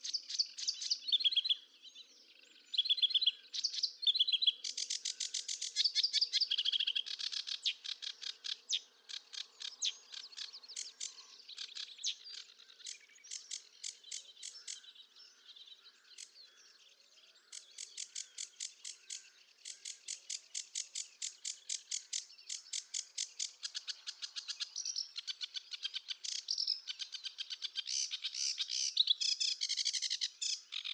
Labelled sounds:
Sedge Warbler (Acrocephalus schoenobaenus)
- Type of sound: song